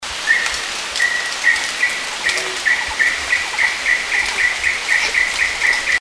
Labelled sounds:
Blue-eared Barbet (Psilopogon duvaucelii)
- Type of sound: call
- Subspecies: cyanotis
- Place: Kaeng Krachan National Park, KM 26-29, Phetchaburi, Thailand
- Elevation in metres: 700
- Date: 2012-01-25